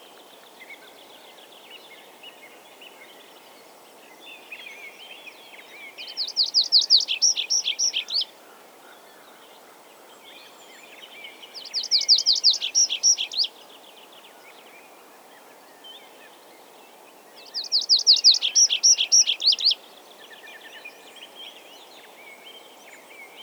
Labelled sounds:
Tree Pipit (Anthus trivialis)
- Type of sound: song